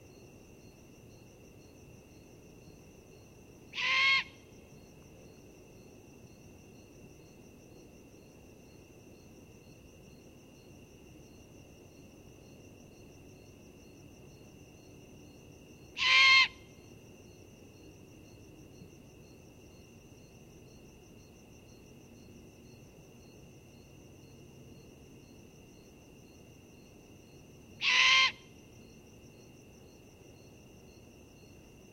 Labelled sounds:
Great Horned Owl (Bubo virginianus)
- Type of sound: begging call
- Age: juvenile
- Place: East Loma Alta Drive, Altadena, Los Angeles County, California, United States
- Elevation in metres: 460
- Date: 2016-09-10 00:41
- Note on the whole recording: Begging calls by a HY bird recorded at a range of about 50 meters. Recorded in a suburban area adjacent to extensive chaparral. Equipment: Sony PCM-M10, Sennheiser ME62, and a 22 inch Telinga dish. Modifications to the file: none